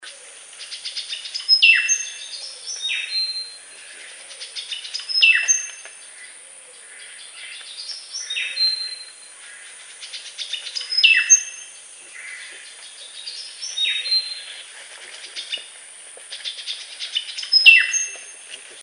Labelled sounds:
White-bellied Thicket Fantail (Rhipidura leucothorax)
- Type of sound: song
- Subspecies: leucothorax
- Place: Elevala River, Western Province, Papua New Guinea
- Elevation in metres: 40
- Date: 2007-06-24 10:37